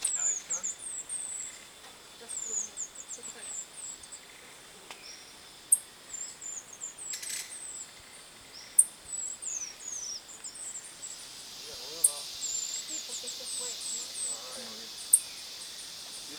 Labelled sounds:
Orange-billed Sparrow (Arremon aurantiirostris)
- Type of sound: song
- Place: Shiripuno Lodge & Shiripuno Research Center, Ecuador
- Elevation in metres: 280
- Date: 2015-10-07 10:30
- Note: Shiripuno Lodge, Yasui Biosphere Reserve